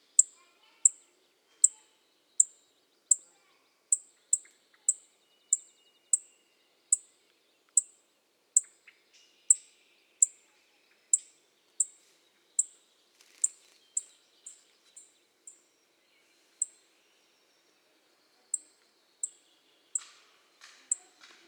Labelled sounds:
Black-faced Bunting (Emberiza spodocephala)